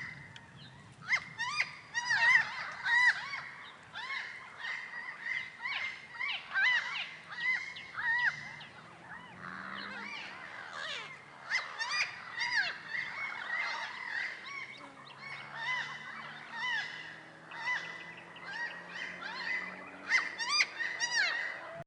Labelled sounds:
Cuban Crow (Corvus nasicus)
- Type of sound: call